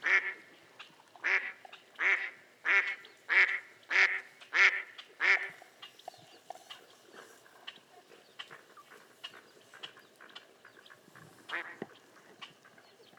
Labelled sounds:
Mexican Duck (Anas diazi)
- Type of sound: call